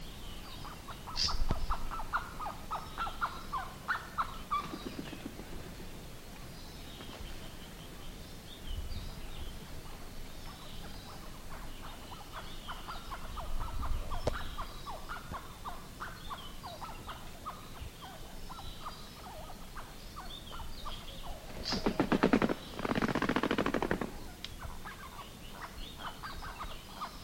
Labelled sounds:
Band-tailed Guan (Penelope argyrotis)
- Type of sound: call
- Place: Ocaña, Agua de la Virgen, Cerro de la virgen, Norte de Santander, Colombia
- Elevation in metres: 1600
- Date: 2005-07-30 5:24
- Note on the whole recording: also wing flapping?